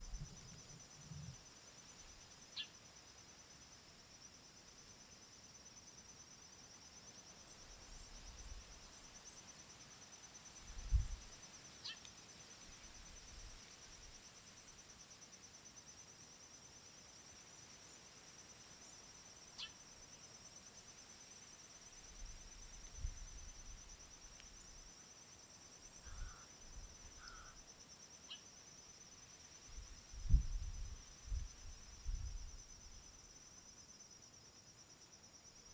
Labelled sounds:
Unicolored Blackbird (Agelasticus cyanopus)
- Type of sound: call
- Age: juvenile
- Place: Piedras Blancas, La Paz Department, Entre Ríos, Entre Rios, Argentina
- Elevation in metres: 20
- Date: 2022-02-22 09:30